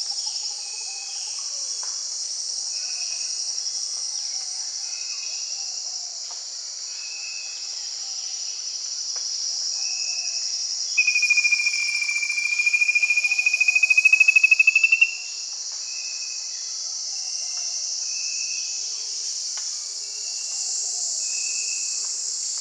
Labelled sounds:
Rufous-capped Antthrush (Formicarius colma)
- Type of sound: song